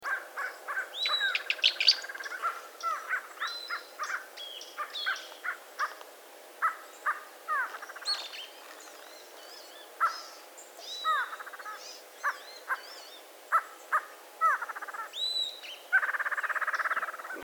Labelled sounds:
Collared Antshrike (Thamnophilus bernardi)
- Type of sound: call
- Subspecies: shumbae
- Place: Bagua Chica, Amazonas, Peru
- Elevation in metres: 500
- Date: 2010-01-05 07:40